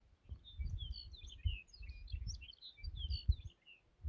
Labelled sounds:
Lapland Longspur (Calcarius lapponicus)
- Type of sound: song
- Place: Kangerlussuaq, Kitaa, Denmark
- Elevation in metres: 60
- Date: 2022-07-05 08:30